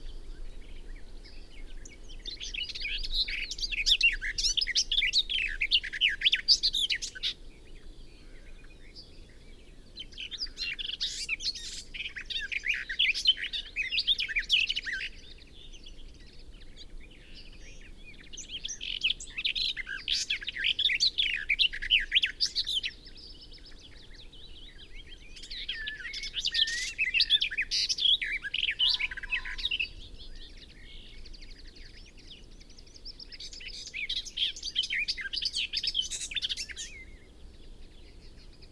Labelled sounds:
Garden Warbler (Sylvia borin)
- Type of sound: song